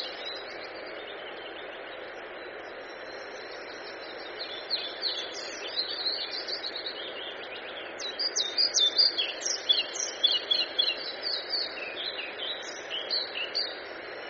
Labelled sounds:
European Pied Flycatcher (Ficedula hypoleuca)
- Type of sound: song